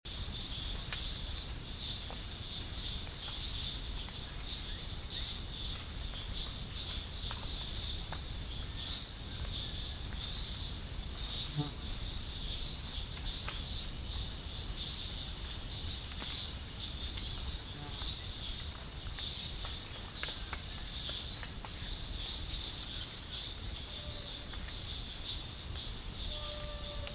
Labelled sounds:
Bluish Flowerpiercer (Diglossa caerulescens)
- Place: Vereda Carrizal, Sisavita, Colombia
- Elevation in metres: 2150
- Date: 2002-03-31